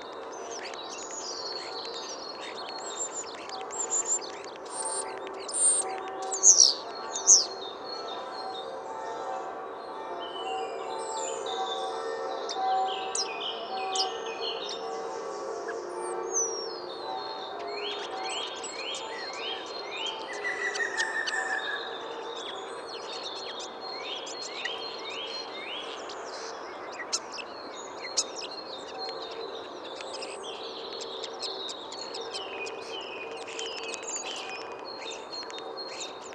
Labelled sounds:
Common Starling (Sturnus vulgaris)
- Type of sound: song